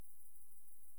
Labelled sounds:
Speckled Bush-cricket (Leptophyes punctatissima)
- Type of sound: calling song
- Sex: male
- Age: adult
- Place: Vaals, Vijlen, Groenenweg, Netherlands
- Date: 2017-09-01 22:00